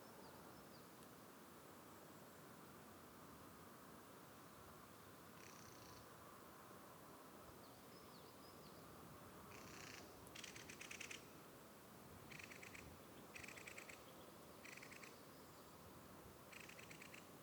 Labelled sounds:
Mistle Thrush (Turdus viscivorus)
- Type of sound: alarm call